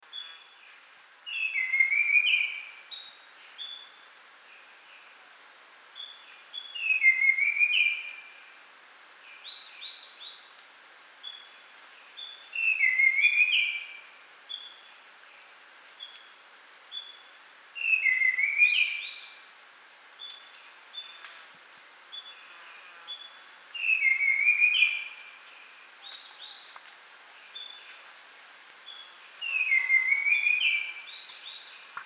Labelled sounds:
Orange Ground Thrush (Geokichla gurneyi)
- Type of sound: song
- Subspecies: otomitra
- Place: Uswun Unga Scarp Fores Nat Forest Reserve, above Uluti, Udzungwa Mts., Tanzania
- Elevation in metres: 1550
- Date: 2017-10-03 15:52
- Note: Prob same bird as XC429689